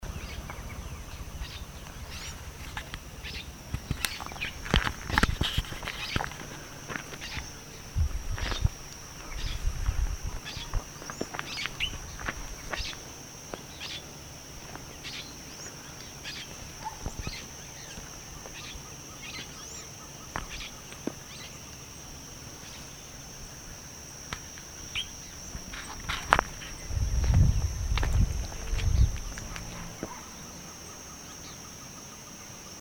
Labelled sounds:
Blue-headed Parrot (Pionus menstruus)
- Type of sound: song
- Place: Quinchia, Departamento de Risaralda, Colombia
- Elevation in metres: 1650
- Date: 2012-07-21 06:59